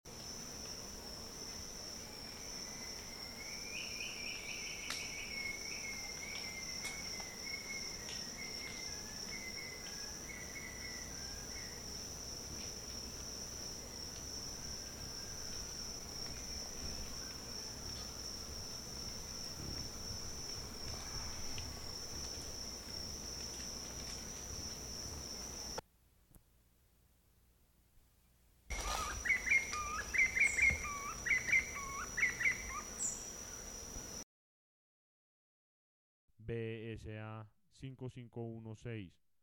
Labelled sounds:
Brown-banded Puffbird (Notharchus ordii)
- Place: PNN Chiribiquete, cunaré- Amú, Colombia
- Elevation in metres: 350
- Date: 2001-01-02